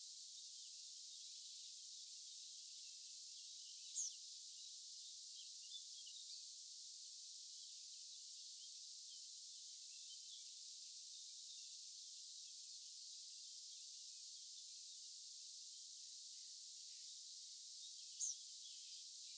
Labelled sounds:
Tree Pipit (Anthus trivialis)
- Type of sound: flight call